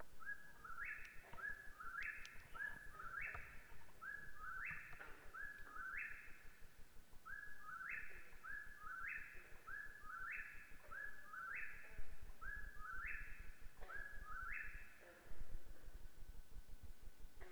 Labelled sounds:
Eastern Whip-poor-will (Antrostomus vociferus)
- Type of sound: song